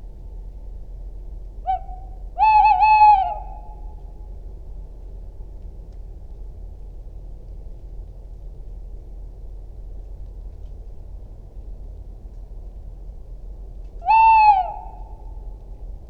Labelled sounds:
Tawny Owl (Strix aluco)
- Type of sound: song